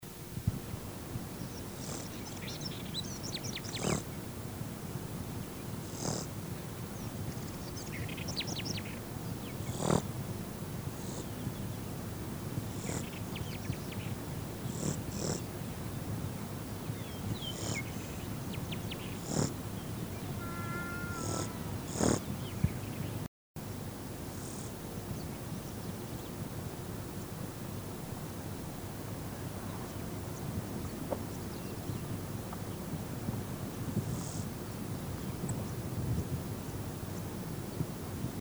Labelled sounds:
Ash-breasted Sierra Finch (Geospizopsis plebejus)
- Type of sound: song
- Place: Cajamarca: below Llama, Peru
- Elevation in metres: 2200
- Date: 1987-05-21
- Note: Ref. tape 6A 344-349, 355-359